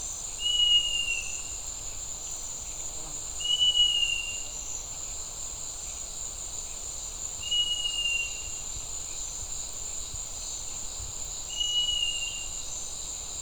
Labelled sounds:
Collared Gnatwren (Microbates collaris)
- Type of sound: song